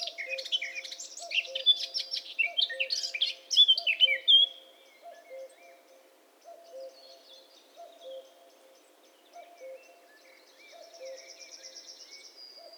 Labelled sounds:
Eurasian Blackcap (Sylvia atricapilla)
- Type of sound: song